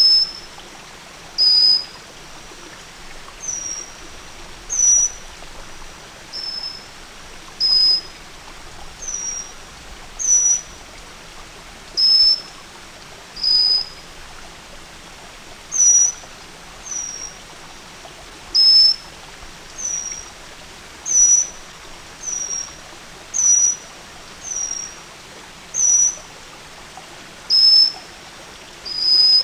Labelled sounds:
Pygmy Cupwing (Pnoepyga pusilla)
- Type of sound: song